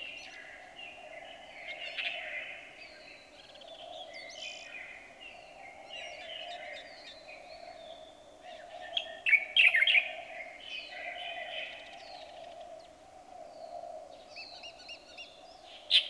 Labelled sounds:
Light-vented Bulbul (Pycnonotus sinensis)